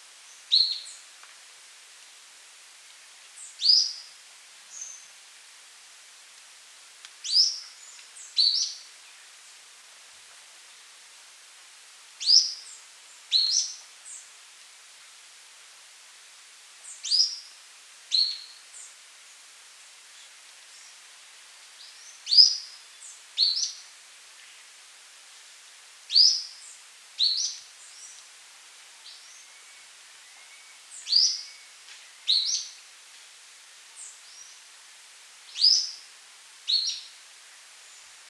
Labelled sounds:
Grey-bellied Spinetail (Synallaxis cinerascens)
- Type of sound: song